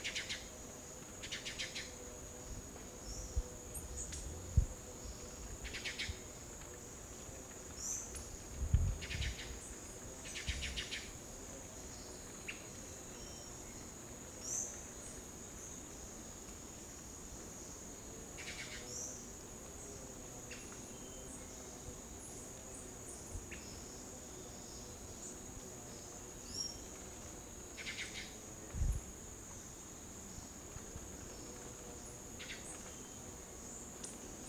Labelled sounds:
Ochre-breasted Tanager (Chlorothraupis stolzmanni)
- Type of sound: call